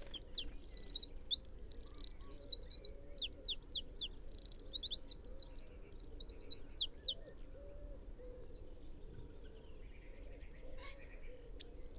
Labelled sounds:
Eurasian Wren (Troglodytes troglodytes)
- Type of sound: song